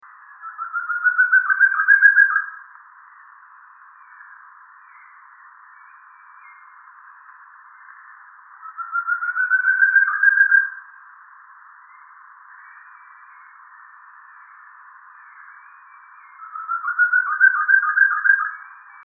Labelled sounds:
Thicket Antpitta (Hylopezus dives)
- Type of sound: song
- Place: Pitilla, Provincia de Guanacaste, Costa Rica
- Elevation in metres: 600
- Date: 2006-04-02 7:24